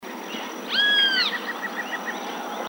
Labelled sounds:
Great Kiskadee (Pitangus sulphuratus)
- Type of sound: call
- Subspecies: rufipennis
- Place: Sabana Grande (aprox 20 km al W de la ciudad de Riohacha), Municipio Riohacha, La Guajira, Colombia
- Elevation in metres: 3
- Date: 2000-11-01